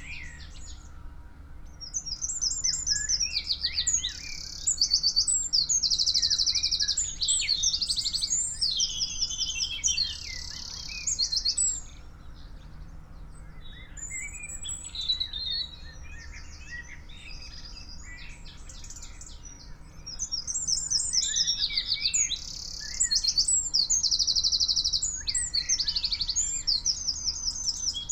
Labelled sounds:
Eurasian Wren (Troglodytes troglodytes)
- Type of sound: song